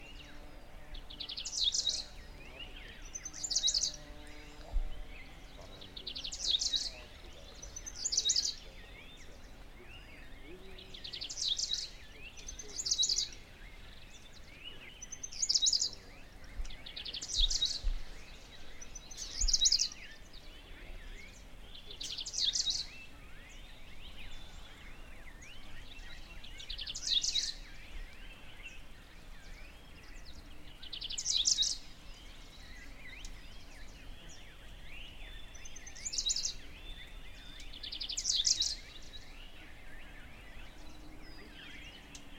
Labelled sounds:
Cinnamon-breasted Bunting (Emberiza tahapisi)
- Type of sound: song
- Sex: male
- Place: Tawi Atair, Dhofar Governorate, Oman
- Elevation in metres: 600
- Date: 2023-11-04 10:00
- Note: Recorded in the Sink Hole. Several males Emberiza tahapisi Singing. Voice of my Birdwatcher fellow happy to meet and to talk to a Swiss photographer. For comparison with XC864516. Same birds, same place, same settings & same editing +6dB. This record was recorded in stero XC864516 in mono